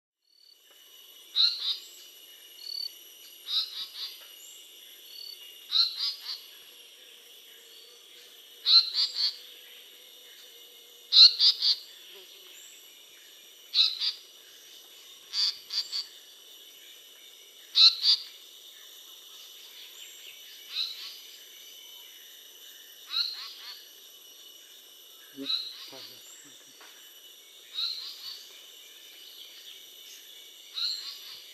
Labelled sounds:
Blyth's Paradise Flycatcher (Terpsiphone affinis)
- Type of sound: call
- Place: River trail. Taman Negara, Pahang, Malaysia
- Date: 2014-05-30 13:00